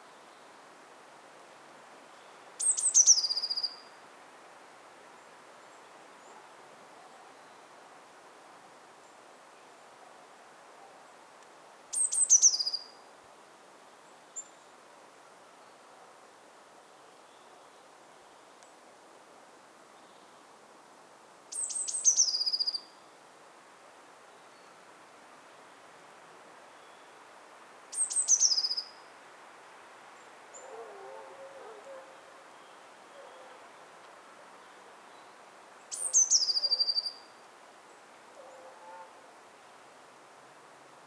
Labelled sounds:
Eurasian Blue Tit (Cyanistes caeruleus)